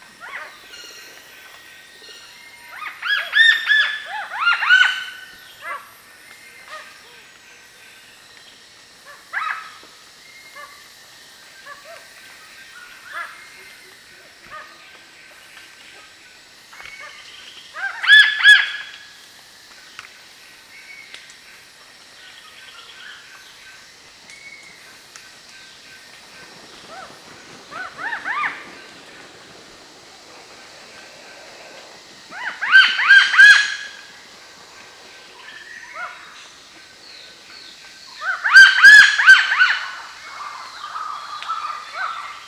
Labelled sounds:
Bushy-crested Hornbill (Anorrhinus galeritus)
- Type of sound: call